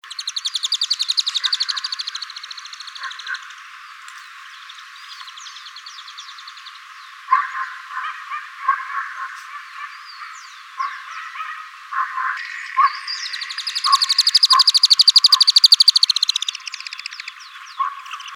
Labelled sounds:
Long-tailed Cinclodes (Cinclodes pabsti)
- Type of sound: song
- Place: Santana do Riacho, Minas Gerais, Brazil
- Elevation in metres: 800
- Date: 2013-12-21 09:30